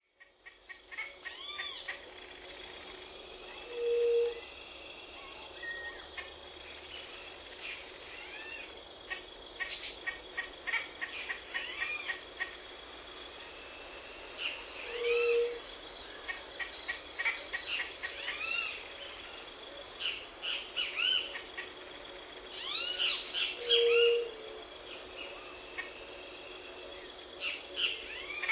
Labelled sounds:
Grey-fronted Dove (Leptotila rufaxilla)
- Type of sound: call
- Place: Alto dos Ypes, Mogi-Guaçu-SP, Brazil
- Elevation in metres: 650
- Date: 2018-07-15 08:53
- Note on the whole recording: Ave vocalizando no interior de fragmento de mata paludosa, com capinzal alto nas bordas e isolado dentro de uma área urbana. Dia de sol mas com temperaturas muito baixas